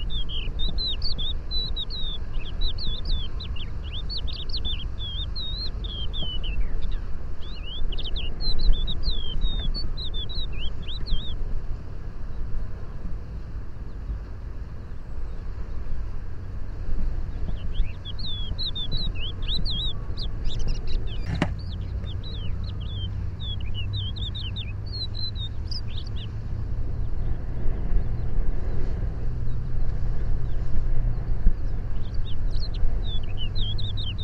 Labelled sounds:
Crested Lark (Galerida cristata)
- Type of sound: song